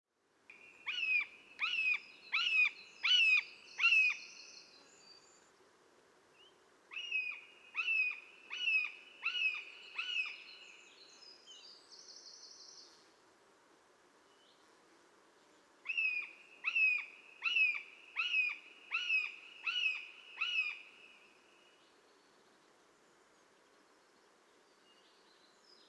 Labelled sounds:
Common Buzzard (Buteo buteo)
- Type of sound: alarm call
- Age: adult
- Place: Hornborgasjön, Västra Götaland, Sweden
- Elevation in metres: 120
- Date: 2019-07-18 09:44